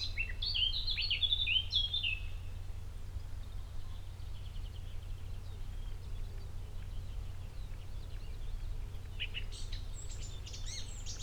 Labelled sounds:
Eurasian Blackcap (Sylvia atricapilla)
- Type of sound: song